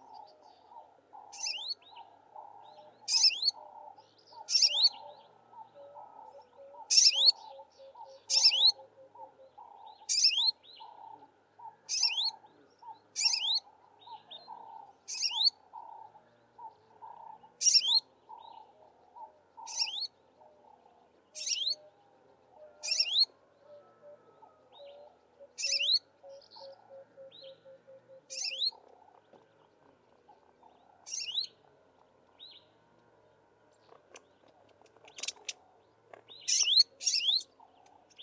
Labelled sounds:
Collared Sunbird (Hedydipna collaris)
- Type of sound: call